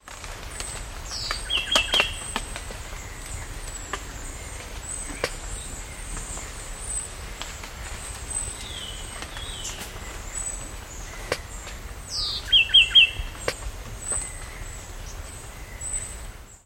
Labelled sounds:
White-breasted Wood Wren (Henicorhina leucosticta)
- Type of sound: song
- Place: Rio Grande forest reserve, Bolívar, Venezuela
- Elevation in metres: 160
- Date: 2015-02-07 00:00